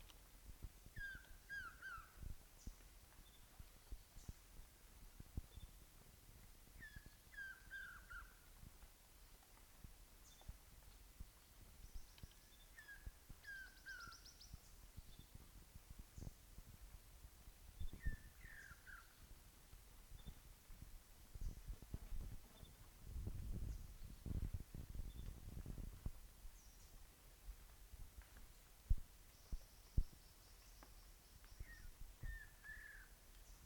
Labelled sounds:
Collared Trogon (Trogon collaris)
- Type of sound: song
- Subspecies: aurantiiventris
- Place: Altos del Maria, Panama
- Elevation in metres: 800
- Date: 2007-11-26